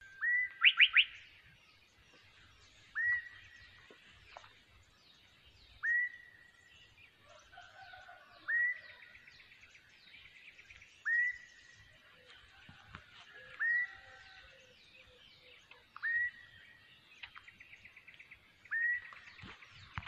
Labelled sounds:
Fülleborn's Boubou (Laniarius fuelleborni)
- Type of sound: duet, song
- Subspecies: usambaricus
- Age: adult
- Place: Magamba, west usambara, Tanzania
- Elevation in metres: 1700
- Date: 2022-09-22 7:11
- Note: in low bushes near the road